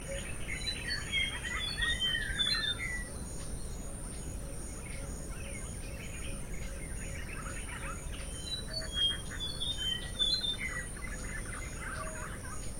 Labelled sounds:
Brown-throated Wattle-eye (Platysteira cyanea)
- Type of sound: song
- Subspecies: cyanea
- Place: Assinie, Sud-Comoé, Ivory Coast
- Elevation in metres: 10
- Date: 2014-12-18 07:30